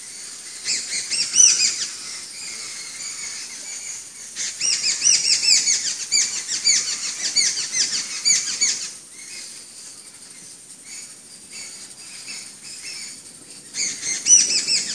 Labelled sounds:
Jungle Babbler (Argya striata)
- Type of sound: call